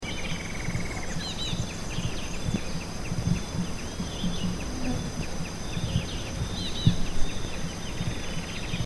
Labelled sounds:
Orange-bellied Euphonia (Euphonia xanthogaster)
- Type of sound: call
- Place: Estação Veracruz, Porto Seguro, BA, Brazil
- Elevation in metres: 70
- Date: 2011-11-02 06:30
- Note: FNJV 29743 - Casa da Floresta